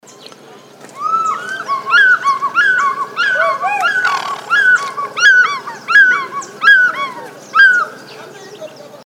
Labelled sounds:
African Fish Eagle (Haliaeetus vocifer)
- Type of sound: call
- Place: Awassa, Sidama, Southern Nations, Nationalities, and People's Region, Ethiopia
- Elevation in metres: 1700
- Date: 2015-01-20 07:08